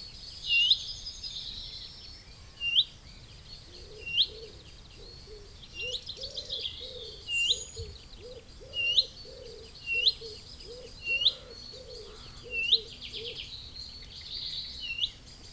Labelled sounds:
Willow Warbler (Phylloscopus trochilus)